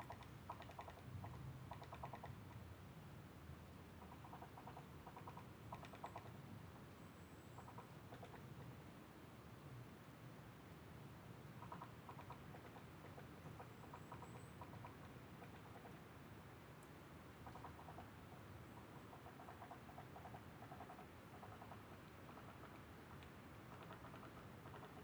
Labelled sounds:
Lesser Spotted Woodpecker (Dryobates minor)
- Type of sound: foraging sound